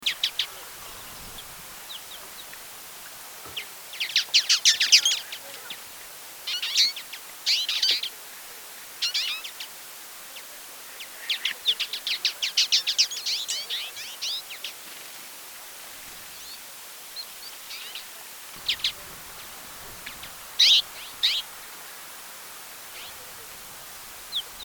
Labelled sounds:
Twite (Linaria flavirostris)
- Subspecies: korejevi